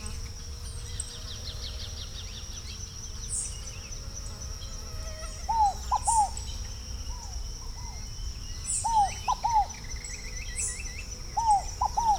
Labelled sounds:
Scaled Dove (Columbina squammata)
- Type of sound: song